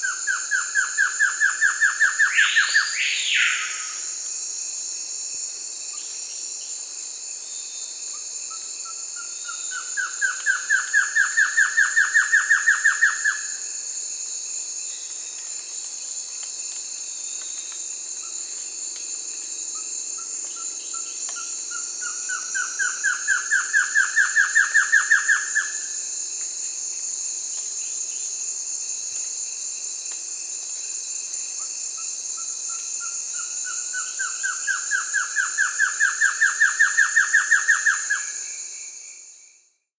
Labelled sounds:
Buff-throated Woodcreeper (Xiphorhynchus guttatus)
- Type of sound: song